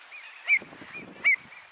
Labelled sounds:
Pied Avocet (Recurvirostra avosetta)
- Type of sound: call
- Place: Titchwell Marsh, Norfolk, United Kingdom
- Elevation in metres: 0
- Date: 2020-05-16 14:55
- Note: Comments: None. Recording modifications: HPF 1000 Hz, 12 dB; normalised peak amplitude to -3.0 dB. Modified using Audacity. Recorded using Olympus LS-P1. Habitat (inc. vegetation and level): Freshwater lagoon in a coastal marsh. Bird wading in water. Behaviour: Bird calling while wading. Sex (with ID cues): None. Weather and other conditions: Cloudy and windy afternoon. Comments on other birds: None